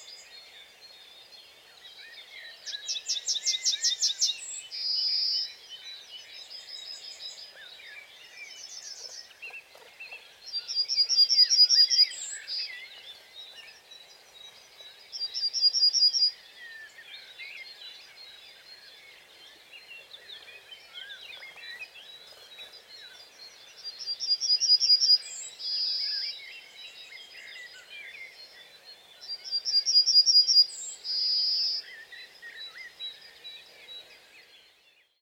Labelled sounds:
Yellowhammer (Emberiza citrinella)
- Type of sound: song